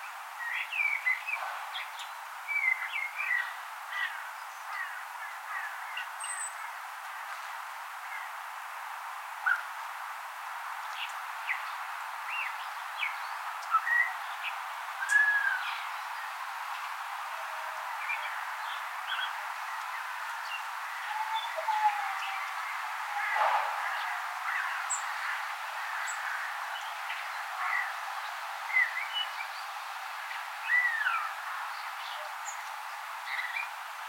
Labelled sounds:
Common Blackbird (Turdus merula)
- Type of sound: call